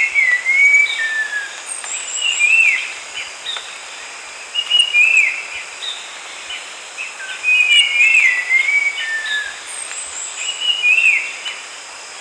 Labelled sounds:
Spot-winged Thrush (Geokichla spiloptera)
- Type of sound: song